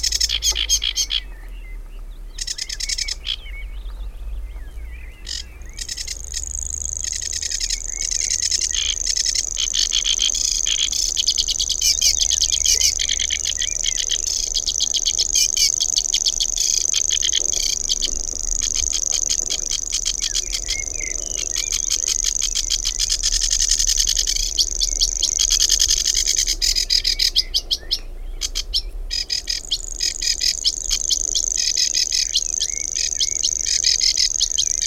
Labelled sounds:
Sedge Warbler (Acrocephalus schoenobaenus)
- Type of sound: song